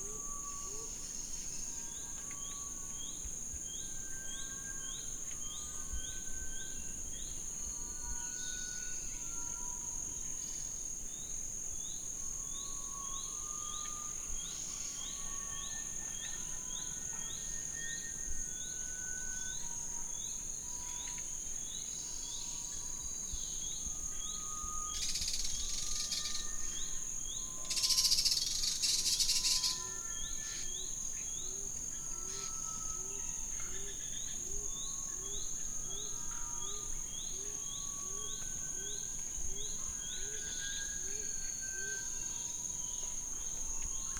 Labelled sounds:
Giant White-eye (Megazosterops palauensis)
- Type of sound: call